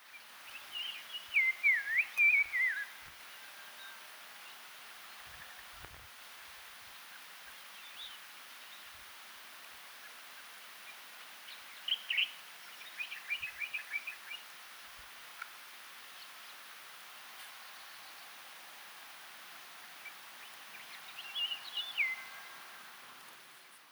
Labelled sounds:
Black-crowned Tchagra (Tchagra senegalus)
- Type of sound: song
- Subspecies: cucullatus
- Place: Tighanimine, Agadir-Ida-Ou Tanane, Souss Massa, Morocco
- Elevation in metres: 180
- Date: 2018-10-16 08:00
- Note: A short song phrase at start and one at end (0:20) of recording